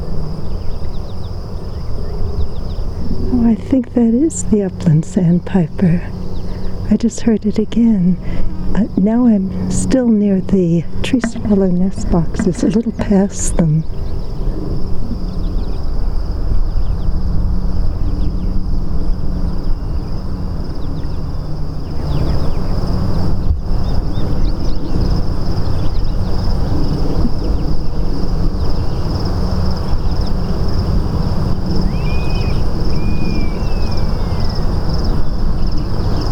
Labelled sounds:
Upland Sandpiper (Bartramia longicauda)
- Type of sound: song